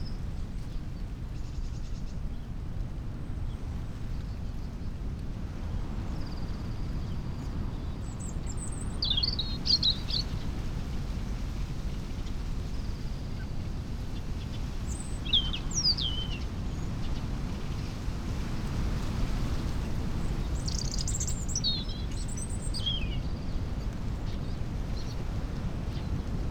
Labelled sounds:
European Robin (Erithacus rubecula)
- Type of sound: song